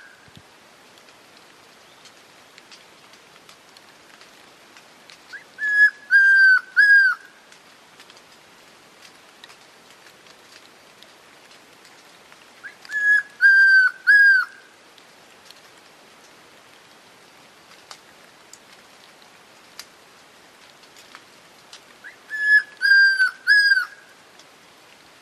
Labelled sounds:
Chestnut-crowned Antpitta (Grallaria ruficapilla)
- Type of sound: song